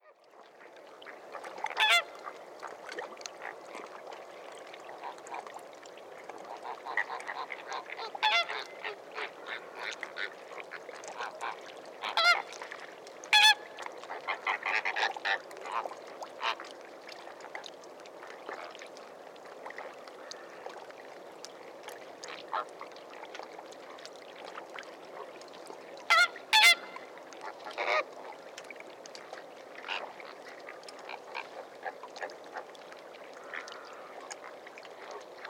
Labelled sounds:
Greater Flamingo (Phoenicopterus roseus)
- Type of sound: call
- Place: Deltebre, Tarragona, Catalunya, Spain
- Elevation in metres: 0
- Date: 2020-01-11 09:30